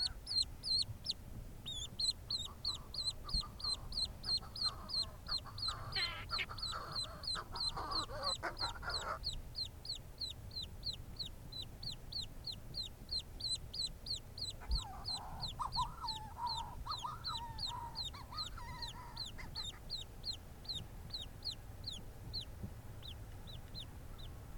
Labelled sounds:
European Storm Petrel (Hydrobates pelagicus)